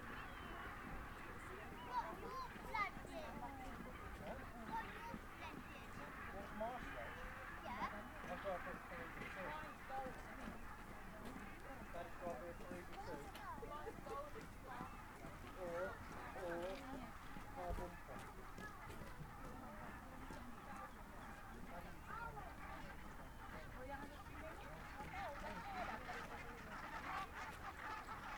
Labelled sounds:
Brant Goose (Branta bernicla)